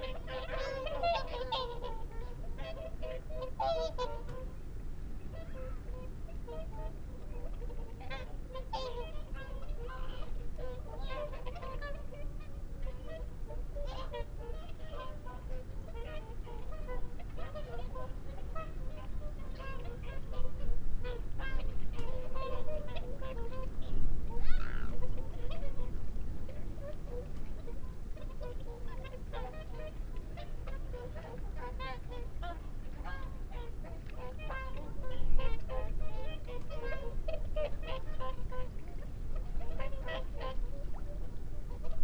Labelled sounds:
Whooper Swan (Cygnus cygnus)